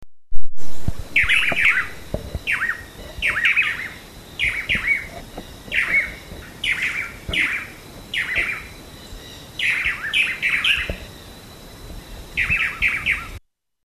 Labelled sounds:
Blue Manakin (Chiroxiphia caudata)
- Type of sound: call
- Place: Parque Estadual Mata dos Godoy, Londrina, Parana, Brazil
- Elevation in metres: 600
- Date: 2009-05-21 9:00